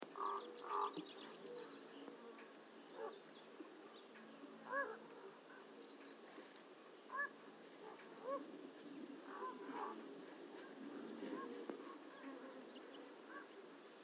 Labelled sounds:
Chihuahuan Raven (Corvus cryptoleucus)
- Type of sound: call
- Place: Upper Eagle Creek, Greenlee County, Arizona, United States
- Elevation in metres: 1400
- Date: 2020-05-27 12:43